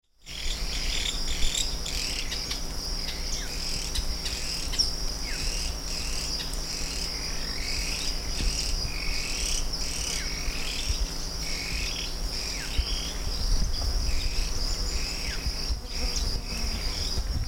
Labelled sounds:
Retz's Helmetshrike (Prionops retzii)
- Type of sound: call
- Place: Itulu Hills West, Tanzania
- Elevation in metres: 1310
- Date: 2011-01-28 07:00